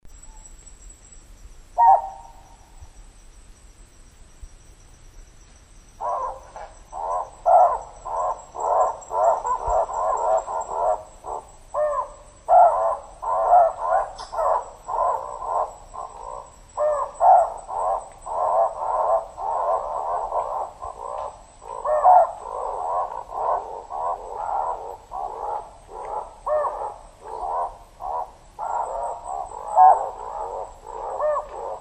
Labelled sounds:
Mantanani Scops Owl (Otus mantananensis)
- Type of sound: call
- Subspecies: mantananensis
- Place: Philippines Pandan Island, Honda Bay, Palawan, Philippines
- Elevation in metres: 3
- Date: 2010-03-21 04:23